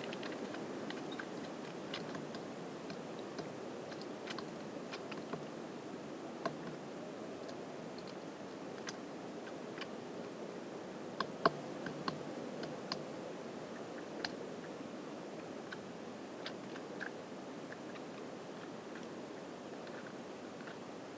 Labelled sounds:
Great Spotted Woodpecker (Dendrocopos major)